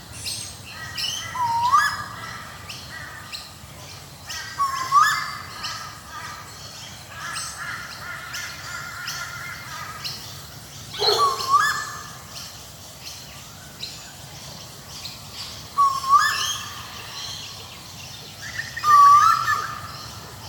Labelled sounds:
Pacific Koel (Eudynamys orientalis)
- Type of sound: call
- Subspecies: orientalis
- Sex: male
- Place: Shailer Park, Logan City, Queensland, Australia
- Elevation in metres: 10
- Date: 2020-11-08 06:05
- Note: unusual call with extra high-pitched second note